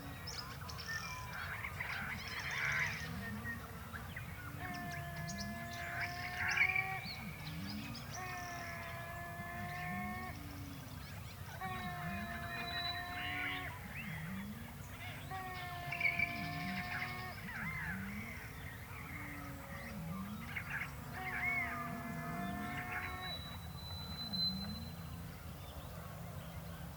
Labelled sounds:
Malleefowl (Leipoa ocellata)
- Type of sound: call, dawn song, song
- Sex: female, male
- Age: adult
- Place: Ferries McDonald Conservation Park, Murray Bridge, South Australia, Australia
- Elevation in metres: 60
- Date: 2022-03-27 06:30
- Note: Duet between male (lower pitched booming calls) and female (higher-pitched drawn-out and rising calls). Not certain whether the quieter 'oom' sounds in the background are also Malleefowl pair contact calls, or Common Bronzewings, but the former is quite possible. P. Menkhorst et alia, The Australian Bird Guide (CSIRO Publishing, Melbourne, 2019, p. 212), have the following to say about the voice of Malleefowl: "Mostly silent: soft 'ooom' contact calls between pair. Male territorial call is a loud booming 'uh-uh-uh oom-oom-oom' made with head bowed beneath the chest. The male boom call may be given in duet with a drawn-out, high pitched and rising 'waugh-waugh' given by female."